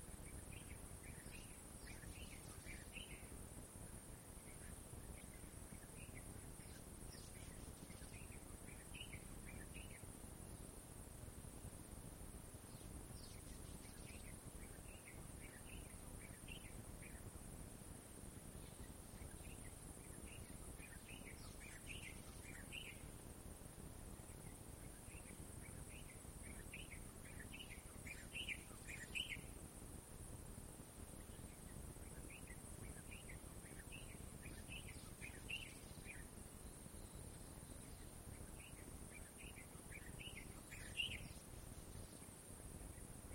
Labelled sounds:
White-browed Robin-Chat (Cossypha heuglini)
- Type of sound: song